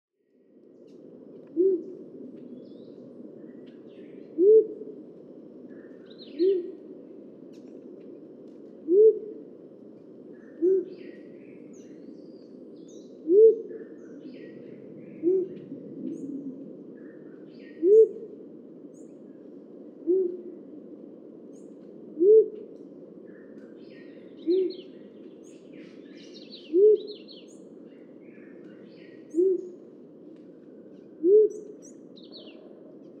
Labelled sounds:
Whooping Motmot (Momotus subrufescens)
- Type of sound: song
- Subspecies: subrufescens
- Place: Metropolitan Park, Panama city, Panama
- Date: 2015-03-08 06:00